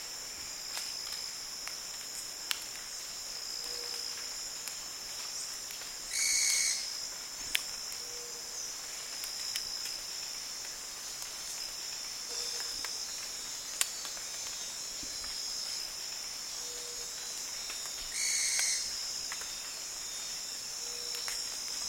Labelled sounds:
Double-banded Pygmy Tyrant (Lophotriccus vitiosus)
- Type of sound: song